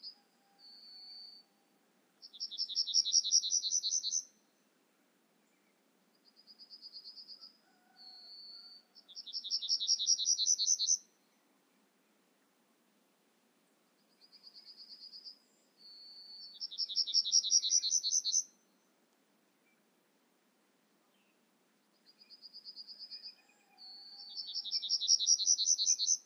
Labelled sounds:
Yellowhammer (Emberiza citrinella)
- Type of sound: song